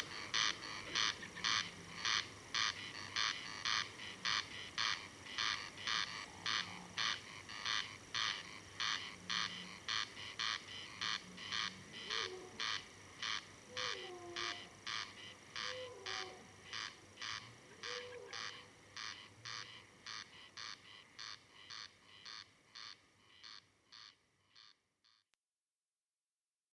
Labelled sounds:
Corn Crake (Crex crex)
- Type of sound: song